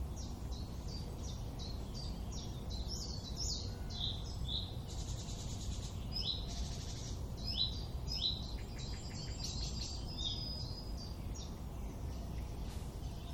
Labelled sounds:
Blyth's Reed Warbler (Acrocephalus dumetorum)
- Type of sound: imitation, song
- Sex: male
- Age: adult
- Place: Region Hannover (near Langenhagen), Niedersachsen, Germany
- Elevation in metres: 50
- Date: 2021-06-24 05:31
- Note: Tascam DR-05X – recording not modified. Recorded in ground herbal layer. Bird was mainly singing from the top of a mugwort (Artemisia vulgaris – „Beifuß“ in German) plant. Multiple imitations of Cyanistes caeruleus and Turdus merula